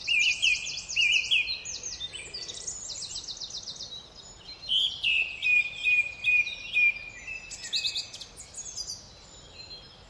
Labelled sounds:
Song Thrush (Turdus philomelos)
- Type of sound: song